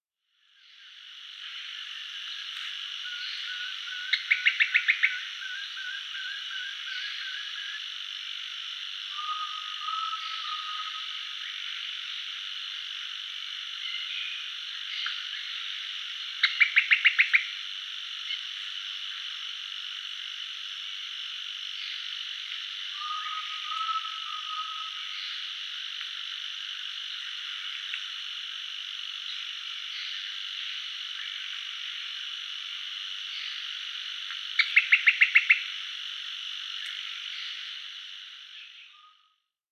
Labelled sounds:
White-cheeked Tody-Flycatcher (Poecilotriccus albifacies)
- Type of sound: song
- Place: Pantiacolla Lodge, Madre de Dios, Peru
- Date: 2009-07-26 16:30
- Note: ID certainty 100%. (Archiv. tape 545 side A track 8 seq. A)